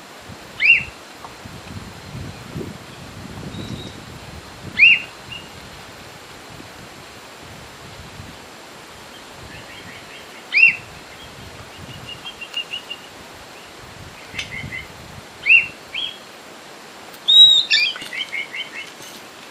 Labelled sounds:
Lesser Elaenia (Elaenia chiriquensis)
- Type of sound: song
- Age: adult
- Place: Santa Rita do Novo Destino, Goiás, Chácara Jayrson, Brazil
- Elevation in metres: 500
- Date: 2019-10-22 10:30